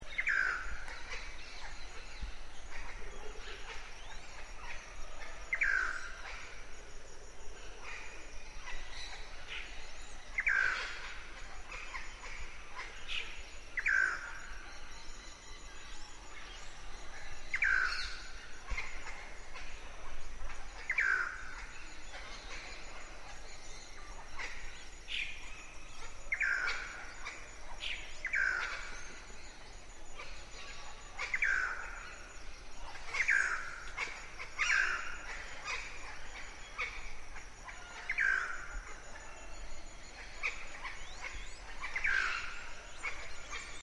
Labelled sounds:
Blue-backed Manakin (Chiroxiphia pareola)
- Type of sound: song
- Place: Estancia Bello Horizonte, 20 km N Puerto Maldonado, Madre de Dios, Peru
- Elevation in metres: 240
- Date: 2011-08-25 06:20
- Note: Habitat is a marshy palm forest. Strange acoustics in this place